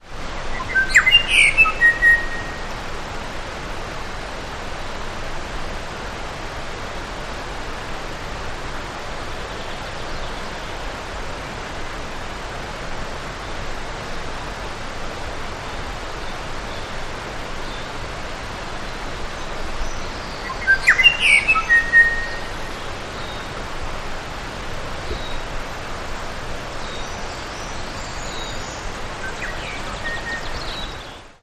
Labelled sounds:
New Zealand Bellbird (Anthornis melanura)
- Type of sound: song
- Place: Toatoa, Opotiki District, Bay Of Plenty, New Zealand
- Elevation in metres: 120
- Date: 2006-12-21 11:00
- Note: Recorded on Schoeps CMC6 w/ Hypercardioid or Cardioid Capsule and Figure 8 microphones in MS Stereo. Matrixed to "Left/Right" Stereo and amplified in Audacity. No other edits or modifications